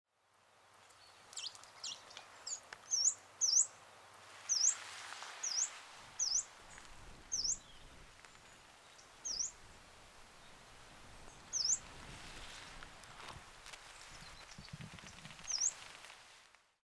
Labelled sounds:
Pallas's Leaf Warbler (Phylloscopus proregulus)
- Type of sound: call
- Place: Linosa, Italy
- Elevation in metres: 40
- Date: 2016-11-02 09:30
- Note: A Pallas's Leaf Warbler (first three calls) being chased by a Yellow-browed Warbler